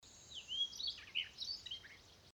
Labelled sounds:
Siberian Rubythroat (Calliope calliope)
- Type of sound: song
- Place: Lianhua Mountain Gansu Province, China
- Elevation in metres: 3000
- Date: 2022-06-28 6:48